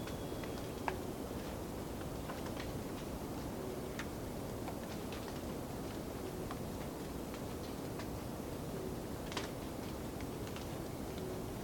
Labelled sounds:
Slaty-crowned Antpitta (Grallaricula nana)